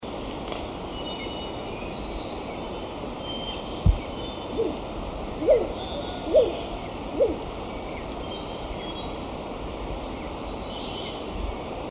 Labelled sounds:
Mottled Owl (Strix virgata)
- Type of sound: song
- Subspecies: virgata
- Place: Imbabura: Hda La Florida, Ecuador
- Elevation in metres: 1890
- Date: 2002-09-06 05:50